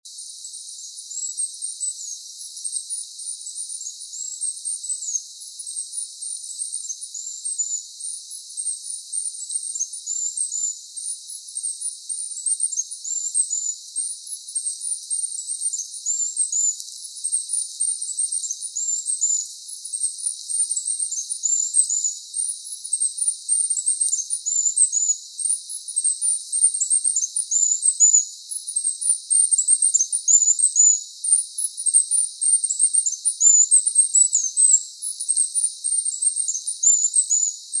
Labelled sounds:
Olive Finch (Arremon castaneiceps)
- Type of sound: subsong
- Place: Brisas, Colombia
- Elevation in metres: 1400
- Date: 2021-04-10 15:30
- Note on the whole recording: individuo visto forrajeando cerca a cuerpo de agua (quebrada) muy vocal durante varios minutos +- 8 a 12 min